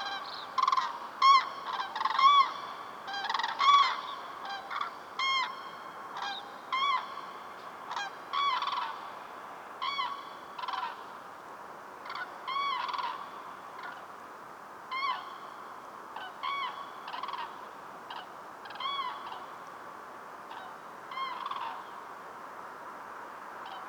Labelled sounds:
Common Crane (Grus grus)
- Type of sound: nocturnal flight call